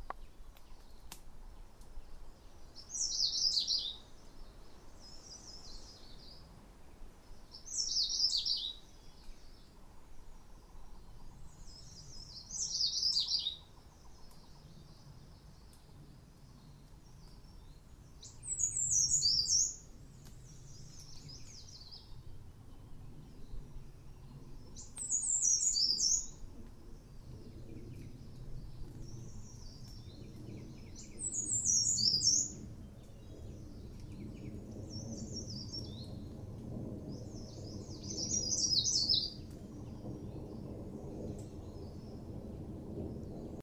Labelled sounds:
Hainan Leaf Warbler (Phylloscopus hainanus)
- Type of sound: song